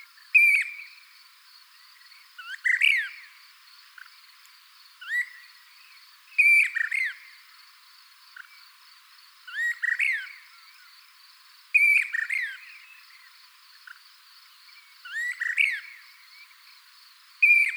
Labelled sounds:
Brown-crested Flycatcher (Myiarchus tyrannulus)
- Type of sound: dawn song